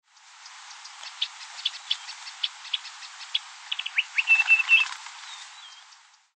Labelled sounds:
African Yellow Warbler (Iduna natalensis)
- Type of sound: song
- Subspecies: massaica
- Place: Nyando Valley, Kenya
- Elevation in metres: 1350
- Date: 2011-01-20 15:30